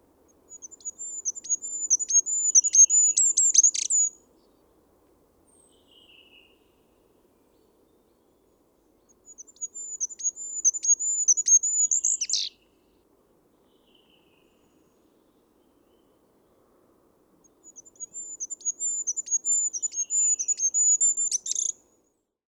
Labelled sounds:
Goldcrest (Regulus regulus)
- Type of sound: song